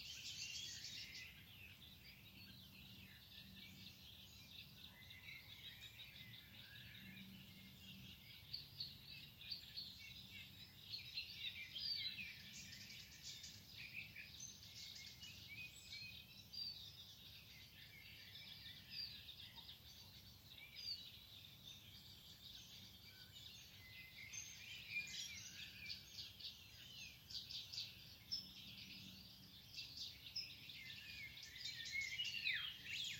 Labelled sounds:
Blyth's Reed Warbler (Acrocephalus dumetorum)
- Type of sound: song